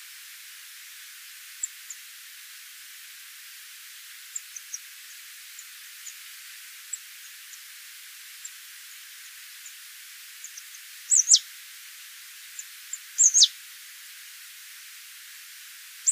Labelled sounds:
Marsh Tit (Poecile palustris)